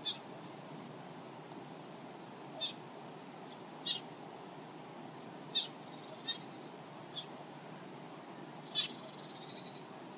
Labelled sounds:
Eurasian Tree Sparrow (Passer montanus)